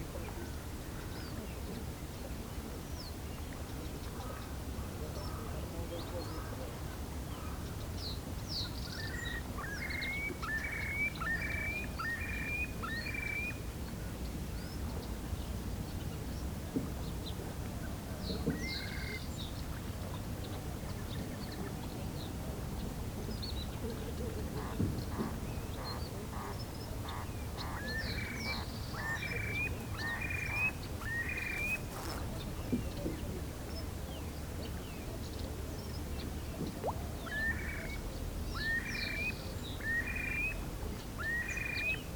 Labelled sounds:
Common Reed Bunting (Emberiza schoeniclus)
- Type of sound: song